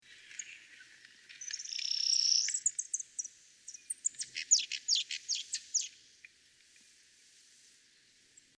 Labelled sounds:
Cream-winged Cinclodes (Cinclodes albiventris)